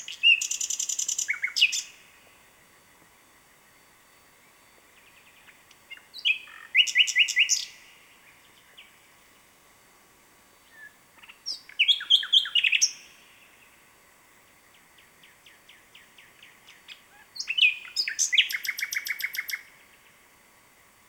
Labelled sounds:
Common Nightingale (Luscinia megarhynchos)
- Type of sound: song